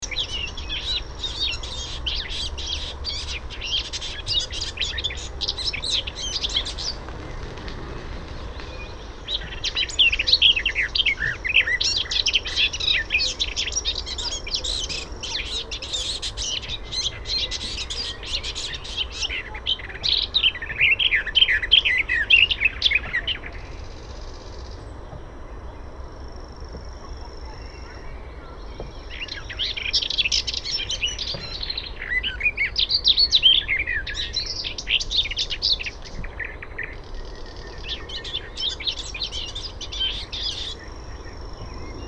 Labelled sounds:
Garden Warbler (Sylvia borin)
- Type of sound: song
- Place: Årike fyris (near Uppsala), Uppsala, Uppsala län, Sweden
- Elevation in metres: 0
- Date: 2019-05-28 18:45
- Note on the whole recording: Possibly an example of plastic song. Could be recent arrival and/or young bird that haven´t crystalized the song yet